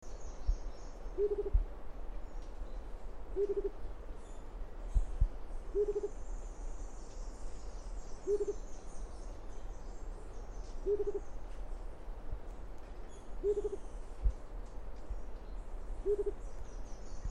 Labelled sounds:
Andean Motmot (Momotus aequatorialis)
- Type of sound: song
- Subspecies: aequatorialis
- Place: Yanayacu research station, Napo, Ecuador
- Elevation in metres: 2100
- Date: 2006-09-15 8:00